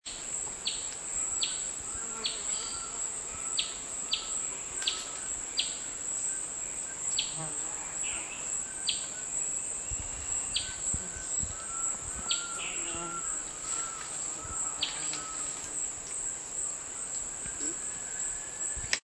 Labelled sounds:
Guianan Tyrannulet (Zimmerius acer)
- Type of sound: call
- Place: Novo Progresso, state of Pará, Brazil
- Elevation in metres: 100
- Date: 2008-08-26 08:00